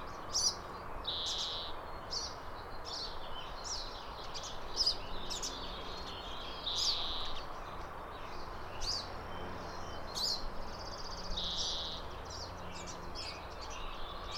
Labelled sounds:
Pine Siskin (Spinus pinus)
- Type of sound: song